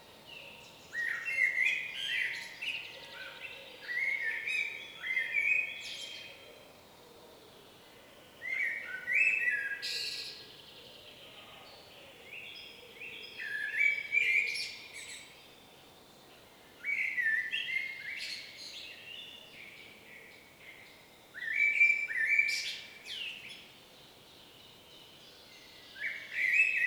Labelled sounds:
Common Blackbird (Turdus merula)
- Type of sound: song